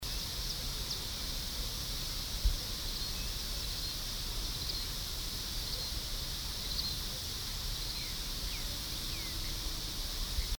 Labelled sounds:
Vermilion Flycatcher (Pyrocephalus obscurus)
- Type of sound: song
- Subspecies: saturatus
- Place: Finca El Emporio (represa), Villa de Leyva, Boyaca, Colombia
- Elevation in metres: 2000
- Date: 2002-06-04